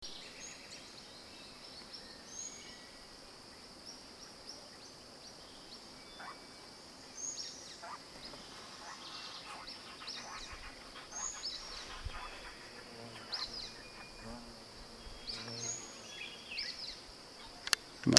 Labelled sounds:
Crimson-collared Tanager (Ramphocelus sanguinolentus)
- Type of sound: call
- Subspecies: sanguinolentus
- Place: Parque Nacional La Muralla, Olancho, Honduras
- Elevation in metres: 900
- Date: 2016-07-28 13:00